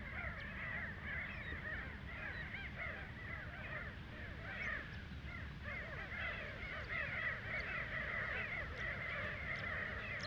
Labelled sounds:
Pin-tailed Sandgrouse (Pterocles alchata)
- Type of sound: flight call